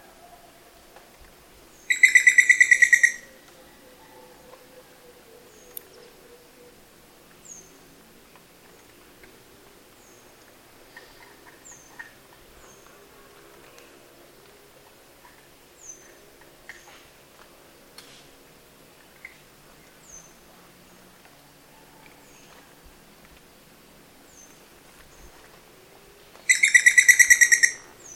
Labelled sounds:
Ashy Woodpecker (Mulleripicus fulvus)
- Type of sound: call
- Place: Tambun, West Dumoga, North Sulawesi, Indonesia
- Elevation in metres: 160
- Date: 2015-10-18 08:30